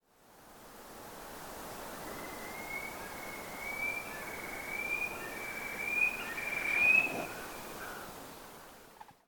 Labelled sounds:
Terek Sandpiper (Xenus cinereus)
- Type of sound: song
- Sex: male
- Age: adult
- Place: Norilsk, Norilsk urban okrug, Krasnoyarskiy kray, Russian Federation
- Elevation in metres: 50
- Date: 2018-06-12 11:00